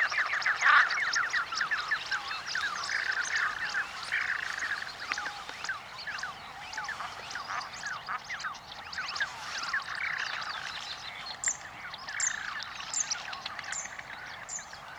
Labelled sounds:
Common Shelduck (Tadorna tadorna)
- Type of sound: song